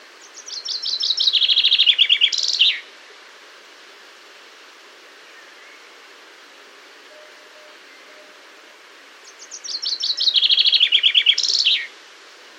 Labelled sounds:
Common Chaffinch (Fringilla coelebs)
- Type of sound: song
- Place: Sarcenas, Isère, Rhône-Alpes, France
- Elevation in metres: 1100
- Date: 2015-05-07 13:00